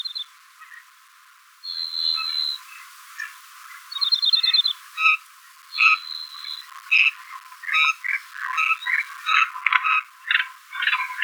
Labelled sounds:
Temminck's Courser (Cursorius temminckii)
- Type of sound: flight call
- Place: Potchefstroom, Southern DC, North West, South Africa
- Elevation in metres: 1500
- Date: 2019-01-31 10:30
- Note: Bird calling as it took off from fallow field. Was amongst Crowned Lapwings